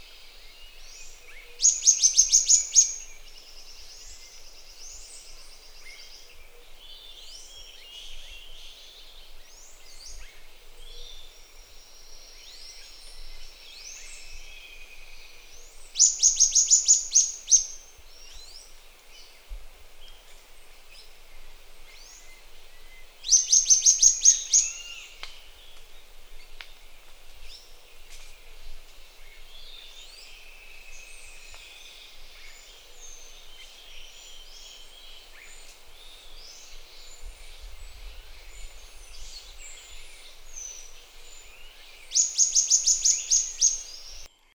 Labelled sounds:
Plain Xenops (Xenops minutus)
- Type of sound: canto